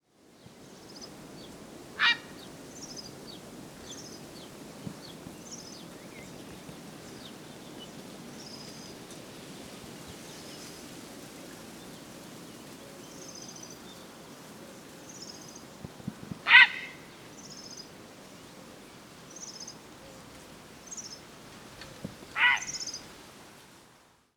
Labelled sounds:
Grey Heron (Ardea cinerea)
- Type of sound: flight call
- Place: Ribeira do Almagem Zona Norte, Tavira, Faro, Portugal
- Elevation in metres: 10
- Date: 2022-03-20 08:54